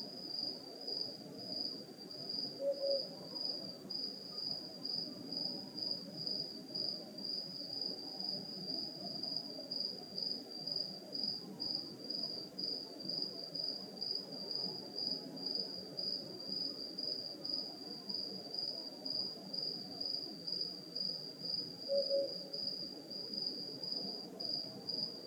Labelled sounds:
Himalayan Owl (Strix nivicolum)